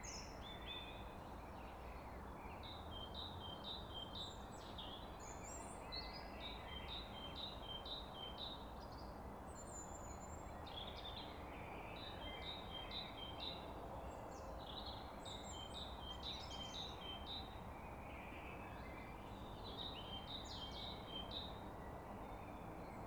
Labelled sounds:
Great Tit (Parus major)
- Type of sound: song